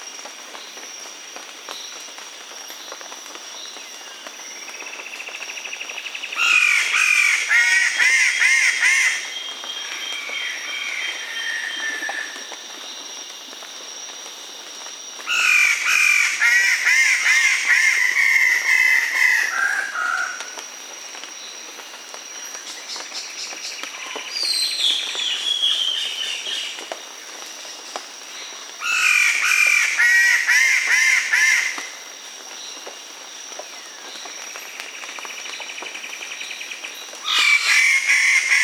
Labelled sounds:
Standardwing (Semioptera wallacii)
- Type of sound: song